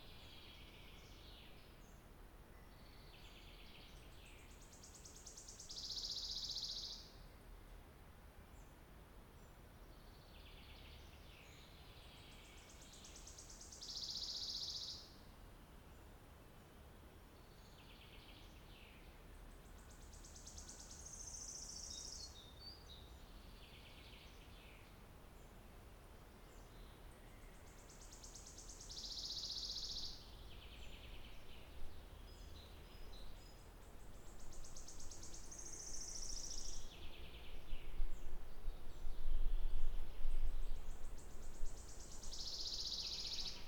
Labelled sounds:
Wood Warbler (Phylloscopus sibilatrix)
- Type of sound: song